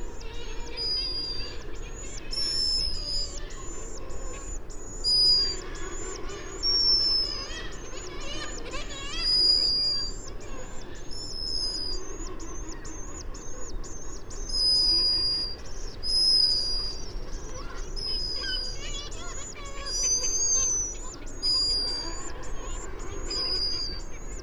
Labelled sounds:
Black Guillemot (Cepphus grylle)